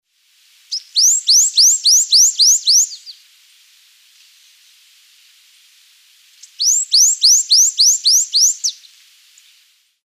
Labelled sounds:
Chaco Sparrow (Rhynchospiza strigiceps)
- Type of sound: song
- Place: La Cumbre, El Pungo, Cordoba, Argentina